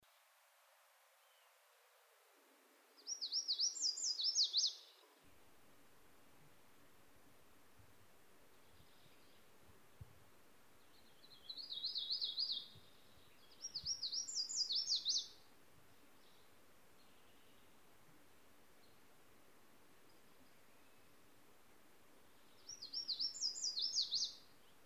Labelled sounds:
Red-faced Warbler (Cardellina rubrifrons)
- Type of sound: song
- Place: Beatty's in Miller Canyon (near Hereford), Cochise Co, Arizona, United States
- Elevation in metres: 1800
- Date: 2013-05-11 12:00